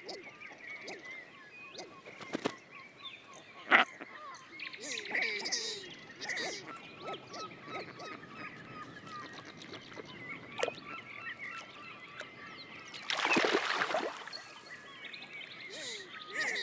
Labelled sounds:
Red-breasted Merganser (Mergus serrator)
- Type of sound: song